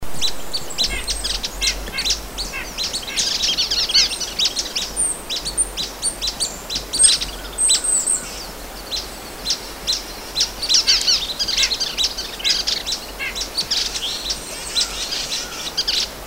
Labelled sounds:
Brown-headed Nuthatch (Sitta pusilla)
- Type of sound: call
- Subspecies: pusilla
- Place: Talladega National Forest, Munford, Alabama, United States
- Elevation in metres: 300
- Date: 2010-10-18